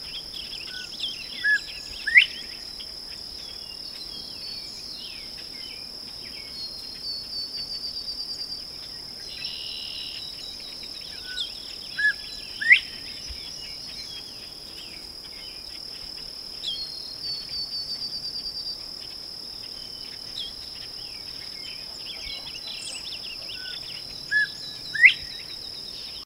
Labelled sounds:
Northern Bobwhite (Colinus virginianus)
- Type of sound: song